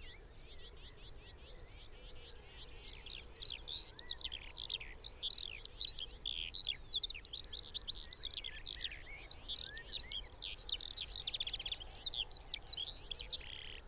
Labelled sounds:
Eurasian Skylark (Alauda arvensis)
- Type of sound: song